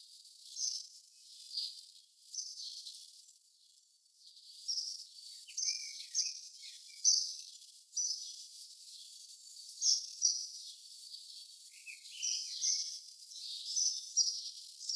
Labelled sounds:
House Sparrow (Passer domesticus)
- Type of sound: call